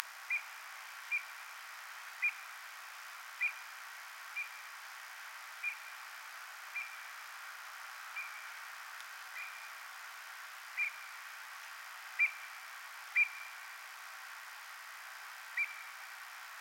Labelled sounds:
Pied Avocet (Recurvirostra avosetta)
- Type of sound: nocturnal flight call
- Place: Nationalparkzentrum Wattenmeer (near Cuxhaven), Niedersachsen, Germany
- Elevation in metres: 10
- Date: 2023-06-15 01:00